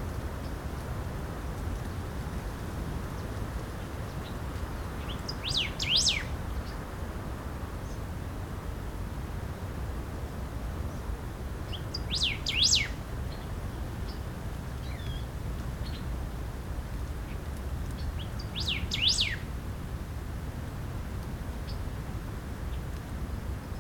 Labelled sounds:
Golden-billed Saltator (Saltator aurantiirostris)
- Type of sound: song